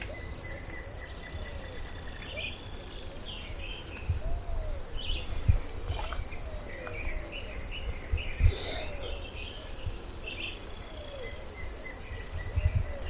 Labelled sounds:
White-barred Piculet (Picumnus cirratus)
- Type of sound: song
- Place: Parque Natural Augusto Rushi, São José dos Campos, SP, Brazil
- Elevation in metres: 750
- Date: 2016-12-27 07:30